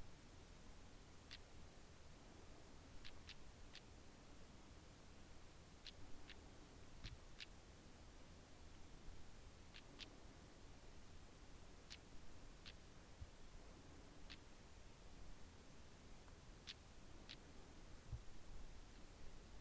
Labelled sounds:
European Stonechat (Saxicola rubicola)
- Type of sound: alarm call